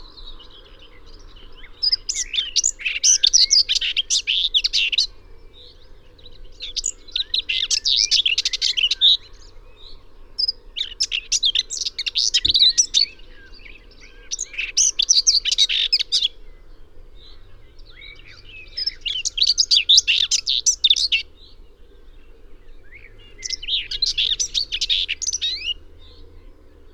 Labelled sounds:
Common Whitethroat (Curruca communis)